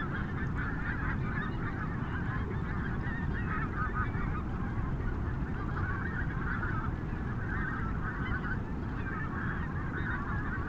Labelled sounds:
Pink-footed Goose (Anser brachyrhynchus)